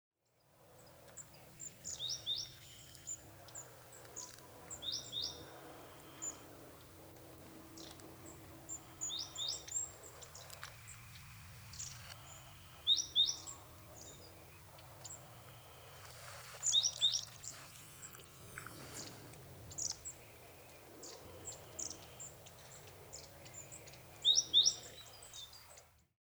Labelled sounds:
Great Tit (Parus major)
- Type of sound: call, song
- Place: Høsbjør, Ringsaker, County of Hedmark, Norway
- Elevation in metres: 150
- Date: 2019-01-05 12:01
- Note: Expression from a long- tailed tit ? The Long-tailed are appearing here, but the load and clear call repeated is confusing ?. The Great tit has lured me many times, also sometimes the Eurasian blue ? Has anybody on the forum heard this call before ?